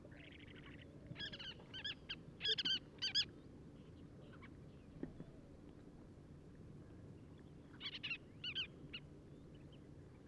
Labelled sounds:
Collared Pratincole (Glareola pratincola)
- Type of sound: flight call
- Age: adult
- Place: Sabya, Jazan Province, Saudi Arabia
- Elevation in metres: 0
- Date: 2024-02-29 10:00